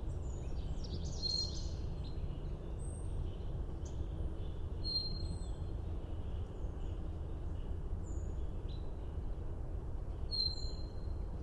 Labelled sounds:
Brown-backed Solitaire (Myadestes occidentalis)
- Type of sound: call
- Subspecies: occidentalis
- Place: Mex DF entrance Desierto de los Leones, Mexico
- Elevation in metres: 2900
- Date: 2015-11-12 10:30